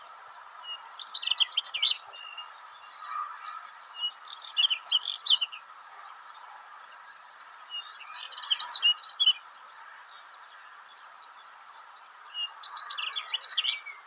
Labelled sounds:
Whinchat (Saxicola rubetra)
- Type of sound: song
- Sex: male
- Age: adult
- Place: Ostholstein (near Stockelsdorf), Schleswig-Holstein, Germany
- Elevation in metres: 10
- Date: 2023-06-24 10:00
- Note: meadow on a fence, other rubreta in the area breeding